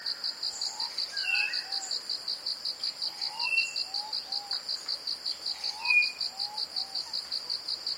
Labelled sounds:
Timor Cuckoo-Dove (Macropygia magna)
- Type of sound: song
- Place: Mount Wasbila, Pantar Island, Indonesia
- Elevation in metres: 400
- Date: 2009-12-11 08:00
- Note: See: Trainor, C. R., Verbelen, P, and Johnstone, R. E. (2012). The avifauna of Alor and Pantar, Lesser Sundas, Indonesia. Forktail – Journal of Asian Ornithology 28: 53-68